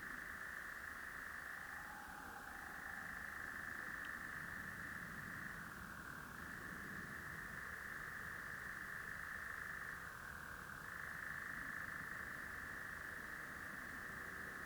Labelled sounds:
European Nightjar (Caprimulgus europaeus)